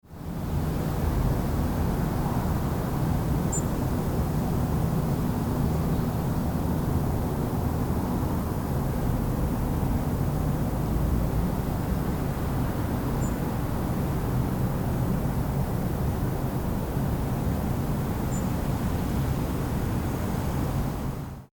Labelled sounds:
European Robin (Erithacus rubecula)
- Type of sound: flight call, nocturnal flight call
- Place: Pihlajamäki, Helsinki, Uusimaa, Finland
- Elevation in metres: 40
- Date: 2019-09-09 03:06